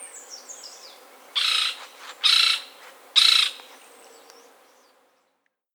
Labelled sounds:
Red-crowned Woodpecker (Melanerpes rubricapillus)
- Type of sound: call
- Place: Mana Dulce, Cundinamarca, Colombia
- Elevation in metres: 380
- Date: 2020-04-02 15:30